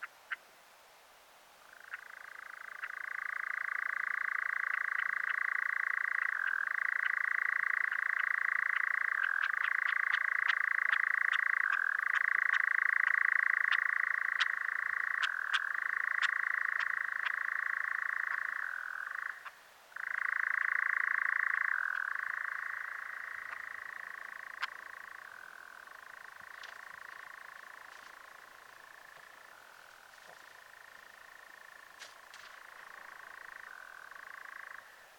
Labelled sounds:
European Nightjar (Caprimulgus europaeus)